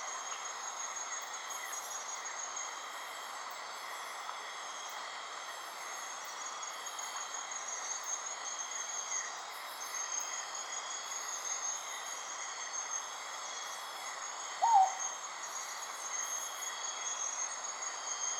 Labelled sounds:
Collared Scops Owl (Otus lettia)
- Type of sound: song